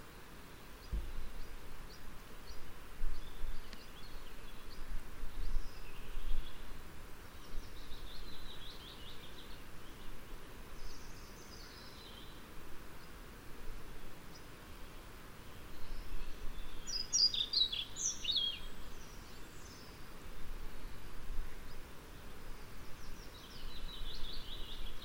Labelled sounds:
European Pied Flycatcher (Ficedula hypoleuca)
- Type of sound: song